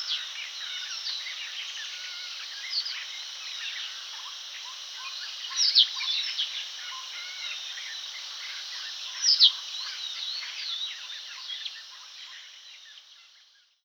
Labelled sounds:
Whiskered Yuhina (Yuhina flavicollis)
- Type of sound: song